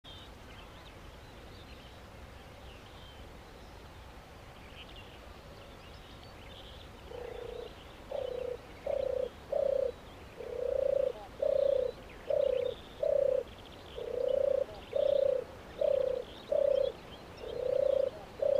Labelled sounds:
European Turtle Dove (Streptopelia turtur)
- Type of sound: song
- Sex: male
- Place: la lantejuela, sevilla, andalucía, Spain
- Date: 2016-05-20
- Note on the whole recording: Grabación realizada al pie de un árbol rodeado de un mosaico de olivares, campos de cereal y tierras valdías con un cortijo avandonado cerca